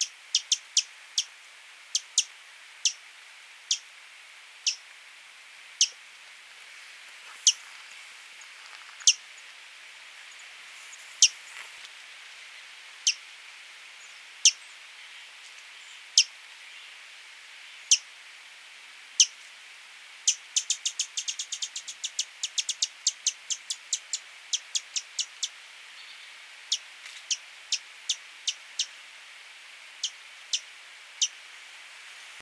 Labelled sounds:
Slate-colored Fox Sparrow (Passerella schistacea)
- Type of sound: song